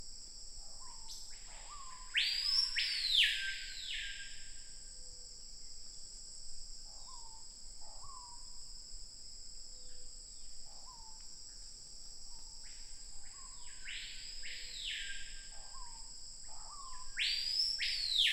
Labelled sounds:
Screaming Piha (Lipaugus vociferans)
- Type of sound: song
- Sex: male
- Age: adult
- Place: CNRS Nouragues Research Station, French Guiana
- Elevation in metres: 190
- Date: 2019-02-20 09:30